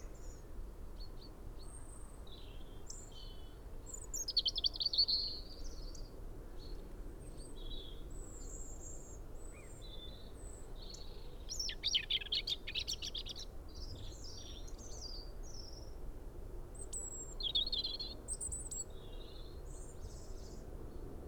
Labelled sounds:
Yellowhammer (Emberiza citrinella)
- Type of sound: song
- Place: Ryedale District (near West Lutton), North Yorkshire, England, United Kingdom
- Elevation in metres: 100
- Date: 2018-02-17 08:47